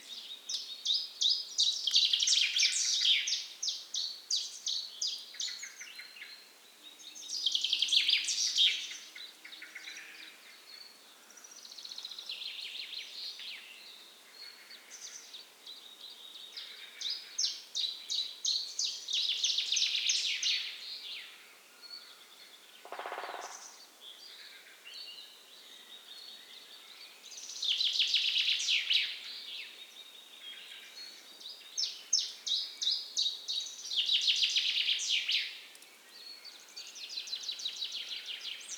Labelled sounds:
Common Chaffinch (Fringilla coelebs)
- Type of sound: song